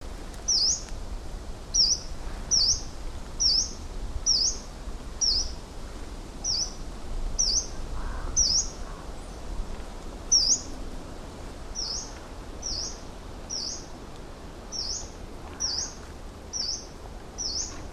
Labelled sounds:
Yellow-browed Warbler (Phylloscopus inornatus)
- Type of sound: call
- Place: Monte Gordo NP, Sao Nicolau, Cape Verde
- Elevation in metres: 1000
- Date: 2019-01-28 12:00
- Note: In this day in Monte Gordo National Park , I recorded 9 different Yellow-browed Warblers, the birds was very territorial